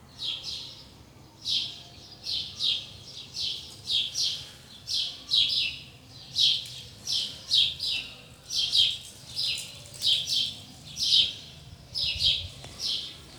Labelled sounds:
Italian Sparrow (Passer italiae)
- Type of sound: song
- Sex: male
- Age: adult
- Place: Cossato, Provincia di Biella, Piemonte, Italy
- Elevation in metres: 260
- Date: 2023-06-22 13:30